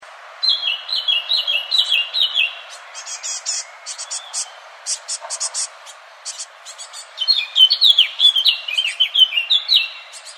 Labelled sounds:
Eurasian Blackcap (Sylvia atricapilla)
- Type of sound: song
- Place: Genoa (near Genova), Città Metropolitana di Genova, Liguria, Italy
- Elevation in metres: 130
- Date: 2016-07-03 18:30